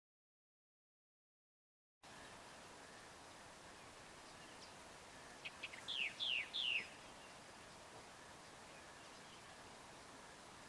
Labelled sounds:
African Yellow Warbler (Iduna natalensis)
- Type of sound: call
- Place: Barkly East, Drakensberg District, Eastern Cape, South Africa
- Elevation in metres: 2000
- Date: 2016-10-23 18:30
- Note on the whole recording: Bird seen singing from little shrubs and grasslands in a small water course in a very mountainous area